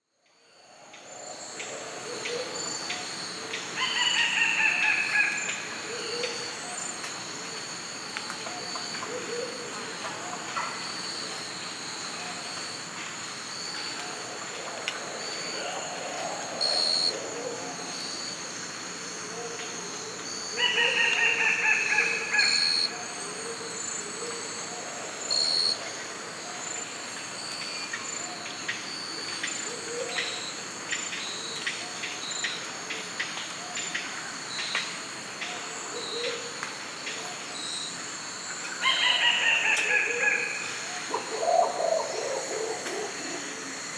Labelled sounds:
Spot-tailed Sparrowhawk (Accipiter trinotatus)
- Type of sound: song
- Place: Sulawesi: Tangkoko lowlands, Indonesia
- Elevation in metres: 30
- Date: 2018-05-02 09:30